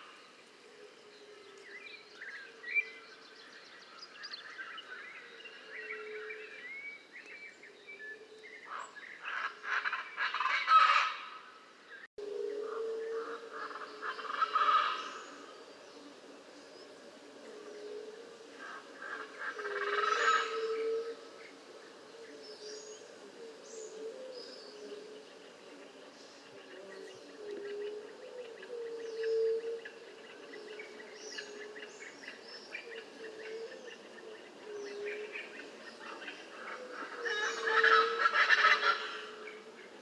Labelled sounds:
Rufous-bellied Chachalaca (Ortalis wagleri)